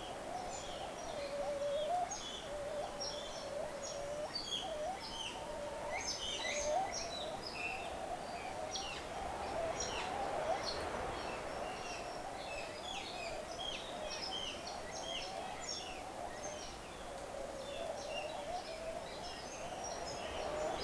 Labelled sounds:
Grey-faced Petrel (Pterodroma gouldi)
- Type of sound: flight call